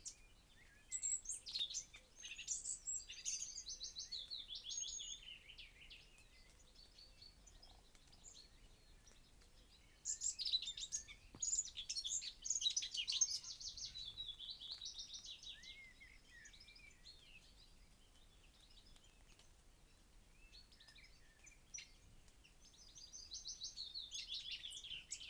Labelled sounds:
Eurasian Blackcap (Sylvia atricapilla)
- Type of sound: song
- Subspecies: atricapilla
- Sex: male
- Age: adult
- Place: Ryedale District (near West Lutton), North Yorkshire, England, United Kingdom
- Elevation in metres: 100
- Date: 2020-05-04 07:04
- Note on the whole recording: Blackcap song ... dpa 4060s to Zoom H5 ... mics clipped to bag ... not filtered ... background noise ... taken from extended recording ... moisture falling from branches